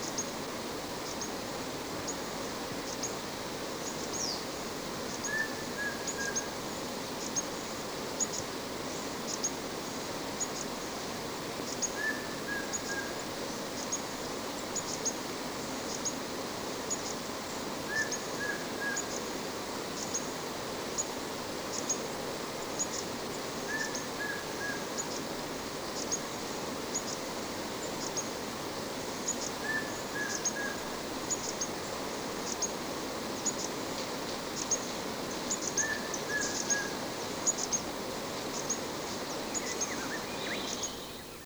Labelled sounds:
Red-and-white Antpitta (Grallaria erythroleuca)
- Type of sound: song